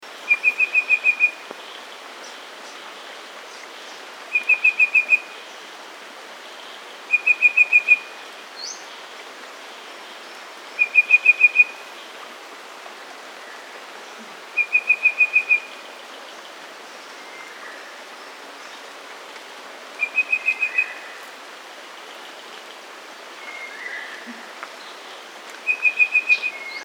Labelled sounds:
Golden Babbler (Cyanoderma chrysaeum)
- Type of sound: song
- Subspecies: chrysaeum
- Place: Eaglenest below Bompu Camp, India
- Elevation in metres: 1200
- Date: 2013-04-28 09:23